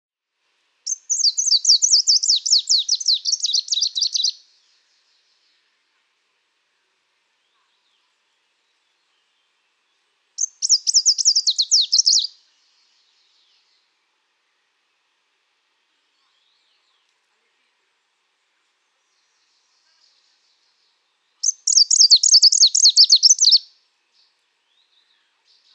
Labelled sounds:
Greenish Warbler (Phylloscopus trochiloides)
- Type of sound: song
- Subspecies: viridanus
- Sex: male
- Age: adult
- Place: Półwysep Helski, Poland
- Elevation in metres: 0
- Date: 2020-06-12 9:00
- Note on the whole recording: male nr4